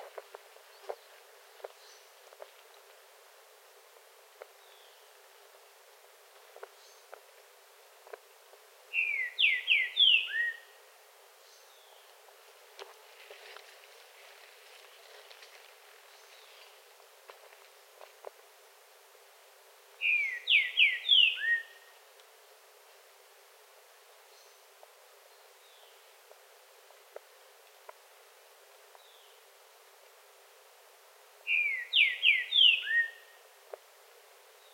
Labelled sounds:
Green-winged Saltator (Saltator similis)
- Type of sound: song